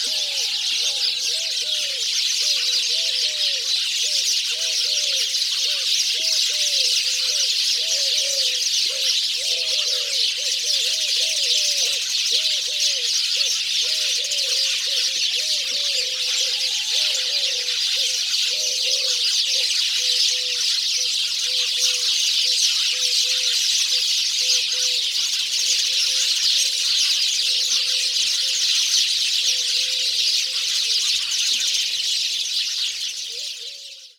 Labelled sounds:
Spanish Sparrow (Passer hispaniolensis)
- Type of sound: call